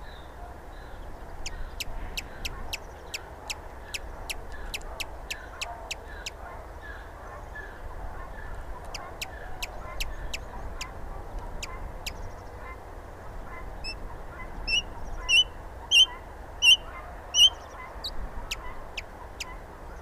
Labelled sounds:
Black-winged Kite (Elanus caeruleus)